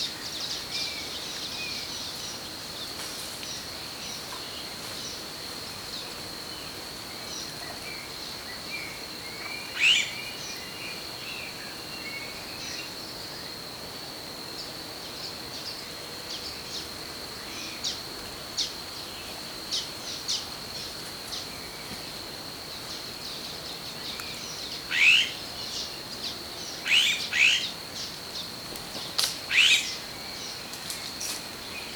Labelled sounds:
Iberian Magpie (Cyanopica cooki)
- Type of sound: call, flight call
- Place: Santiago (near Tavira), Tavira, Faro, Portugal
- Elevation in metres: 10
- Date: 2019-04-16 19:45